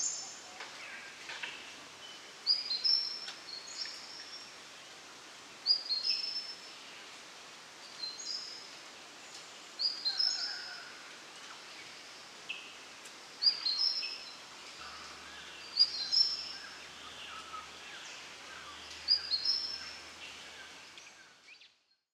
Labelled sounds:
Mistletoebird (Dicaeum hirundinaceum)
- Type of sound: call